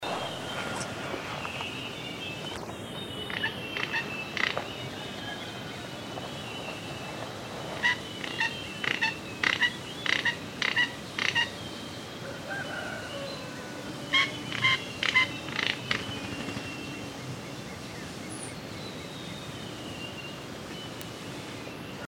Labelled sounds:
Plate-billed Mountain Toucan (Andigena laminirostris)
- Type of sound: call, unusual call
- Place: Carchi: Loma Laurel, Ecuador
- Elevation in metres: 2350
- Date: 1997-08-14 6:20